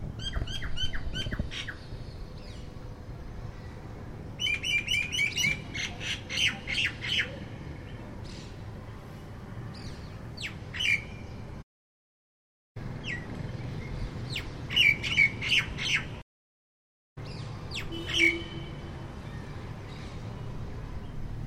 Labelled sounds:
Common Myna (Acridotheres tristis)
- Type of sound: song
- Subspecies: tristis
- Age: adult
- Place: Pune, Pune, Maharashtra, India
- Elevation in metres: 600
- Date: 2018-07-31 04:30